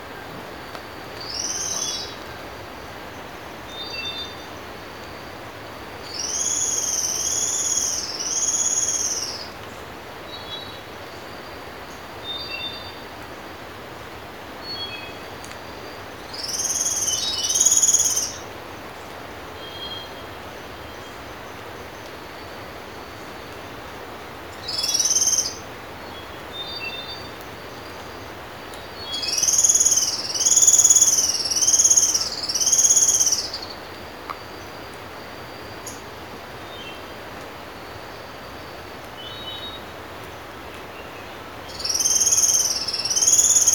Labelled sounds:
Moss-backed Tanager (Bangsia edwardsi)
- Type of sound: song
- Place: Reserva Natural río Ñambí, Vereda el Barro, Altaquer, Barbacoas, Nariño., Colombia
- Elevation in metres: 1400
- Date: 2020-02-20 10:00
- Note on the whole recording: One of several birds that where part of a mixed flock